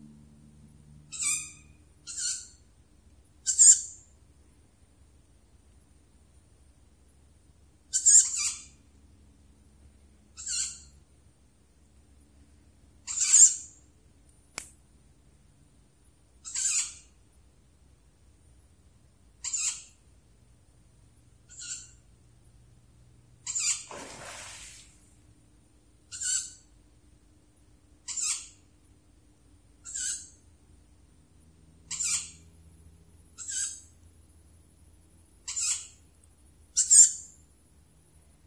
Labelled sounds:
Tawny Owl (Strix aluco)
- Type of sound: begging call